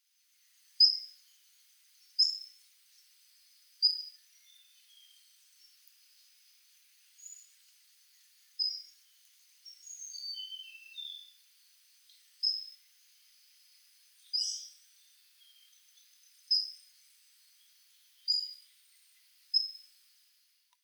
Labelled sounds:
Sakhalin Leaf Warbler (Phylloscopus borealoides)
- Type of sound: call
- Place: Phou Phanang (SW slope), Laos
- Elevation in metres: 300
- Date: 2021-10-24 08:00
- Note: Only briefly glimpsed; ID based on frequency of call, at or just below 5 kHz. A blue flycatcher sp. (Hill?) singing nearby